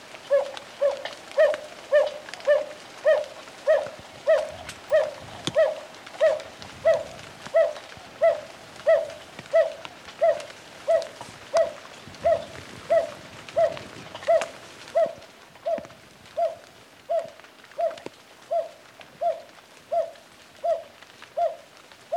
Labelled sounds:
Jocotoco Antpitta (Grallaria ridgelyi)